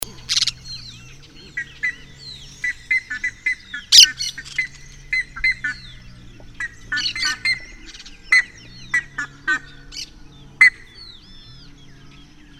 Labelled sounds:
Yellow-chevroned Parakeet (Brotogeris chiriri)
- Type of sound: call
- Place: Fazenda Santa Tereza, Rio Pixaim, Mato Grosso, Brazil
- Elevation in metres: 110
- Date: 2000-09-19 05:38
- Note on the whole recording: calls by birds perched in tree in farmland